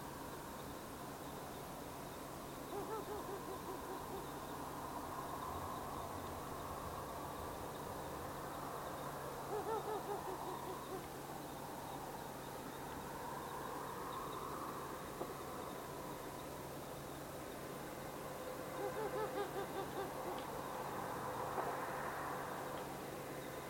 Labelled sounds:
Eurasian Eagle-Owl (Bubo bubo)
- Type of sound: alarm call